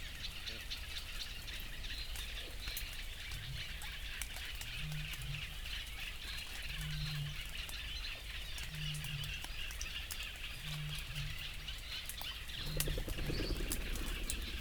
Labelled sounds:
Eurasian Bittern (Botaurus stellaris)
- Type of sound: song